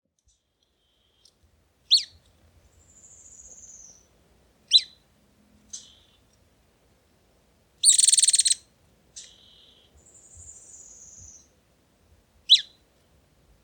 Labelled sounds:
Ferruginous Antbird (Drymophila ferruginea)
- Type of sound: alarm call, call
- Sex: female
- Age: adult
- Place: Sitio Piraquara, São Lourenço da Serra, São Paulo, Brazil
- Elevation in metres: 850
- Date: 2020-08-08 09:38